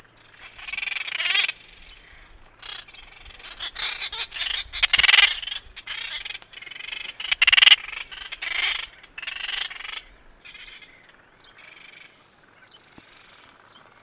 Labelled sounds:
Black Noddy (Anous minutus)
- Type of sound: alarm call, call
- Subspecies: minutus
- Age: adult
- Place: Lady Eliott Island Airstrip (near Bogie), Gladstone Regional, Queensland, Australia
- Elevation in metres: 0
- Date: 2019-11-25 10:56